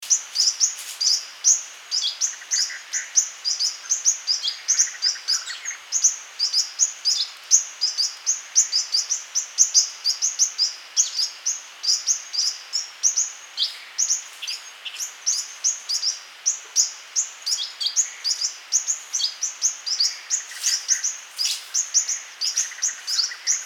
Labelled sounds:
White-tailed Crested Flycatcher (Elminia albonotata)